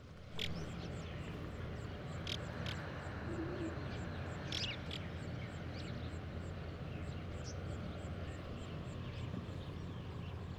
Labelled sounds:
Pale Crag Martin (Ptyonoprogne obsoleta)
- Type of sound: flight call
- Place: Wadi near Masafi, Ras al Khaimah, United Arab Emirates
- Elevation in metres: 550
- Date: 2022-10-27 07:30